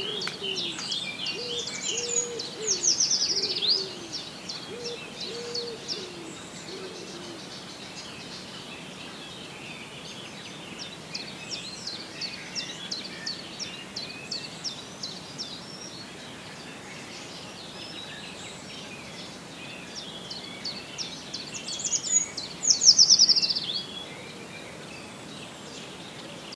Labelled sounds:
Eurasian Treecreeper (Certhia familiaris)
- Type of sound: song